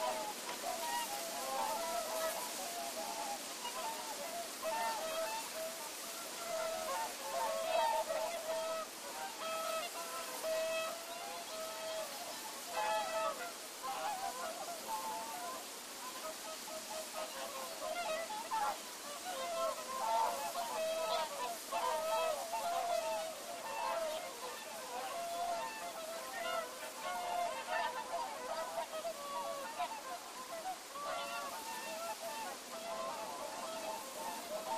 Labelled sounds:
Whooper Swan (Cygnus cygnus)
- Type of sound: call